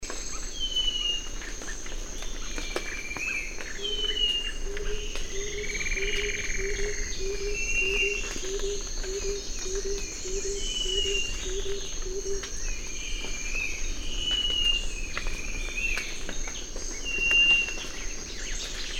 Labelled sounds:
Tawny-crowned Greenlet (Tunchiornis ochraceiceps)
- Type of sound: song
- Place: São Gabriel da Cachoeira, Amazonas, Brazil
- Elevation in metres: 70
- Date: 2004-08-07 06:50